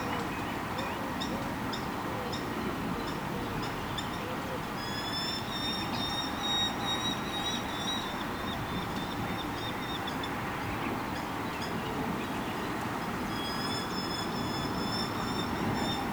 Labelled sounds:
Eurasian Hobby (Falco subbuteo)